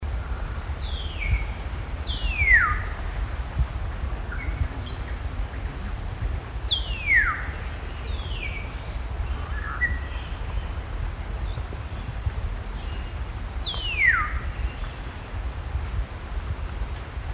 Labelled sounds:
Long-tailed Myna (Mino kreffti)
- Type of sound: call
- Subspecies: kreffti
- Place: Mt Austen, Guadalcanal, Solomon Islands
- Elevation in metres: 360
- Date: 2006-11-19 07:10
- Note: Tape ref. A 419-424